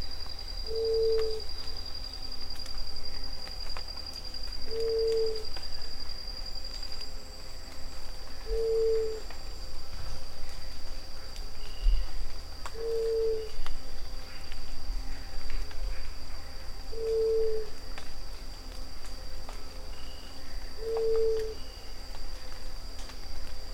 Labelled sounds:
Grey-fronted Dove (Leptotila rufaxilla)
- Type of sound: song